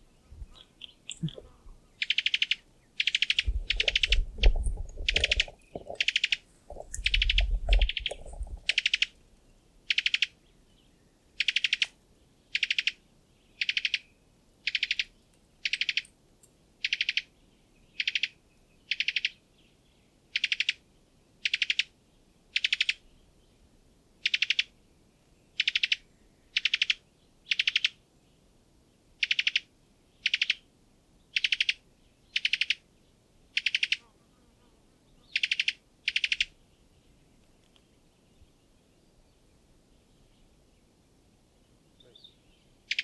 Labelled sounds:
Cuban Tody (Todus multicolor)
- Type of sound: song